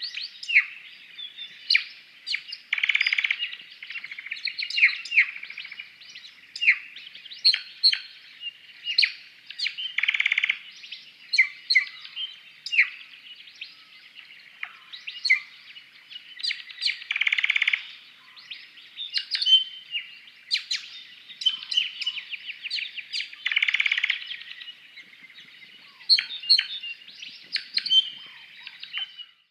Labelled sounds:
White-fronted Honeyeater (Purnella albifrons)
- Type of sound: song
- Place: Mount Gibson Sanctuary, Western Australia, Australia
- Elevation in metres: 340
- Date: 2017-08-04 06:30